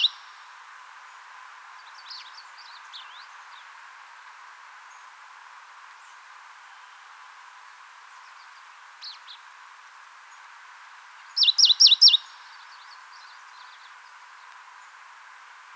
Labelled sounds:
Dusky Warbler (Phylloscopus fuscatus)
- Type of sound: song